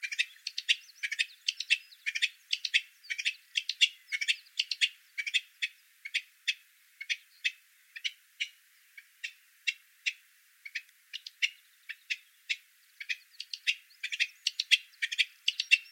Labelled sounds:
Rock Partridge (Alectoris graeca)
- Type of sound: song
- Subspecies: saxatilis
- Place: Rüschegg, Schwarzenburg, Bern, Switzerland
- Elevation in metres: 1800
- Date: 2015-05-31 09:30
- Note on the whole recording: Southward exposed slope. Alpine meadow with boulders and scattered Fir trees. Bird singing in a Fir tree, ca. 1.5m above ground. Same ind. as XC247001. After playback of it's own song